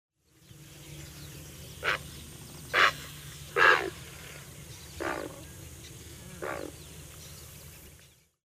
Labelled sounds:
Great Blue Heron (Ardea herodias)
- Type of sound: flight call
- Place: Orlando Wetlands, Christmas, Orange County, Florida, United States
- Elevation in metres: 0
- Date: 2013-07-18 08:51